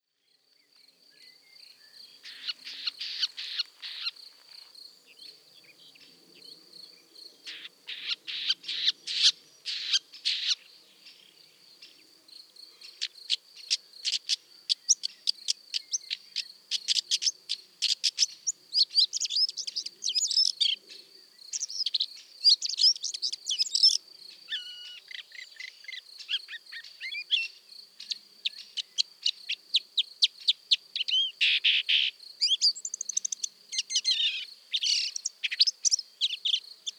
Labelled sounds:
Red-backed Shrike (Lanius collurio)
- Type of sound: call, song
- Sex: male
- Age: adult
- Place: Arnhem, Arnhem, Gelderland, Netherlands
- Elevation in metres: 50
- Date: 2021-05-13 18:25
- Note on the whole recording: This bird was mimicking all sorts of birds as Red-backed Shrikes tend to do. I noticed at least 28 species in these recordings (also see the other ones here)!!